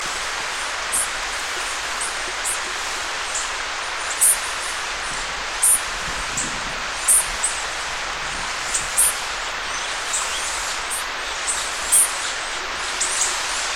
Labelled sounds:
Grey-hooded Bush Tanager (Cnemoscopus rubrirostris)
- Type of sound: call
- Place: Gualaceo road, Azuay, Ecuador
- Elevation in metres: 1500
- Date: 1993-12-28
- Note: ID certainty 100%. (Archiv. tape 24 side A track 4 seq. A)